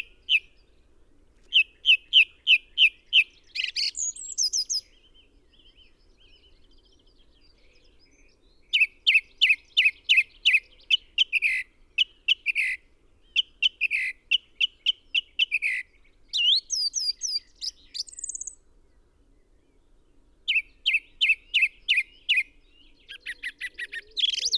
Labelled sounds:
Song Thrush (Turdus philomelos)
- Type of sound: song